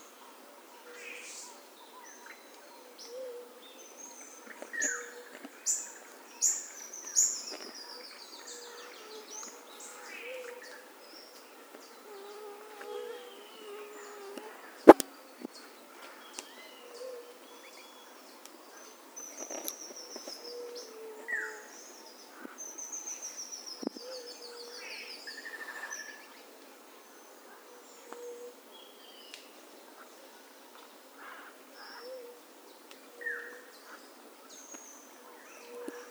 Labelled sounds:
Yellow-olive Flatbill (Tolmomyias sulphurescens)
- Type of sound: song